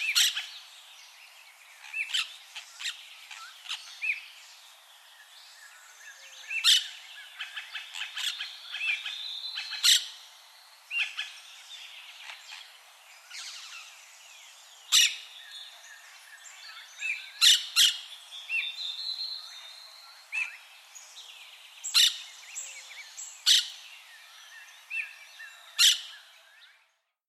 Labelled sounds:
Grey-cheeked Parakeet (Brotogeris pyrrhoptera)
- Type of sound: call